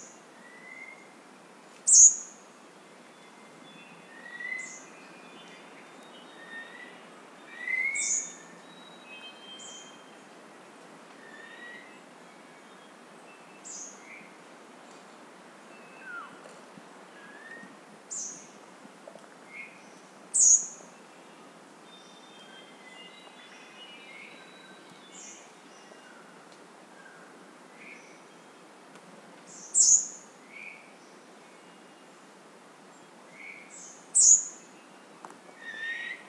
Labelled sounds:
Ruddy-capped Nightingale-Thrush (Catharus frantzii)
- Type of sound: call